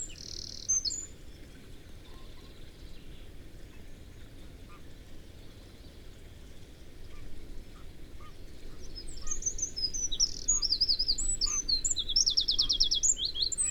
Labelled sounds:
Eurasian Wren (Troglodytes troglodytes)
- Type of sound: song